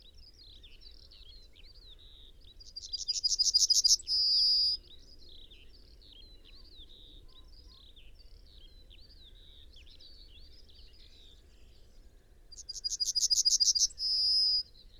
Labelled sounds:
Yellowhammer (Emberiza citrinella)
- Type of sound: song
- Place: Ryedale District (near Helperthorpe), North Yorkshire, England, United Kingdom
- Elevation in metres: 90
- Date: 2015-05-19 05:56